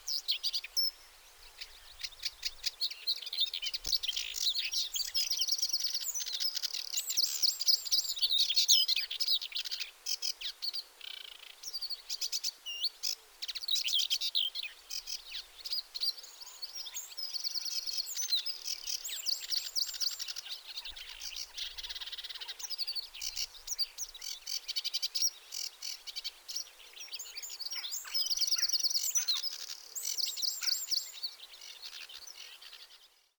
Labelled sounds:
Sedge Warbler (Acrocephalus schoenobaenus)
- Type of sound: song